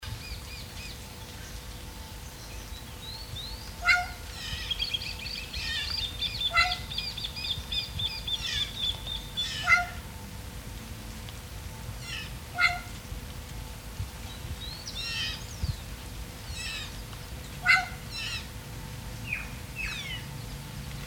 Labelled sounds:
Plush-crested Jay (Cyanocorax chrysops)
- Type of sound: call, calls
- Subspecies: tucumanus
- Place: Salta: Vaqueros, 12 km N Salta, Argentina
- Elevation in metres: 1290
- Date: 2017-03-08 08:25